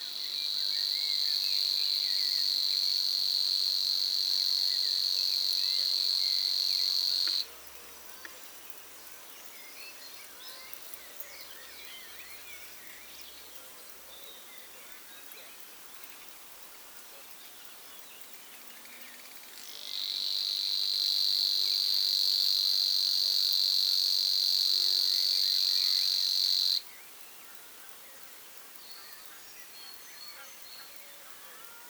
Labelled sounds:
Savi's Warbler (Locustella luscinioides)